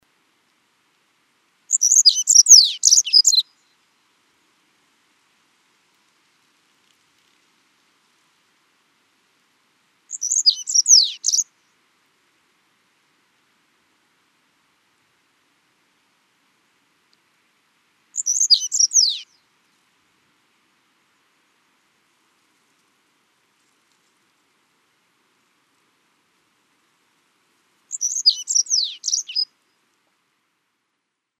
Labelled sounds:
Hellmayr's Pipit (Anthus hellmayri)
- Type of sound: Song
- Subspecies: brasilianus
- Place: Conceicao de Ibitipoca, MG, Brazil
- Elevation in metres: 1200
- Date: 2001-03-15 07:43
- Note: Ibitipoca State Park. Campo rupestre with a few scattered bushes. Song of a single bird perched on a small tree. Five minutes after playback